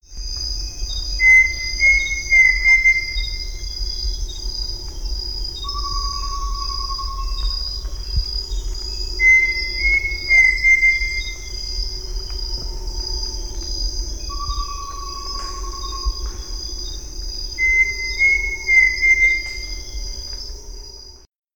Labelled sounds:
Pavonine Cuckoo (Dromococcyx pavoninus)
- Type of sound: song
- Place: BDFFP, Amazonas state, Brazil
- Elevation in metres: 110